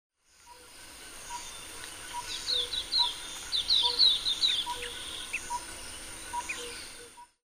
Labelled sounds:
Northern Yellow White-eye (Zosterops senegalensis)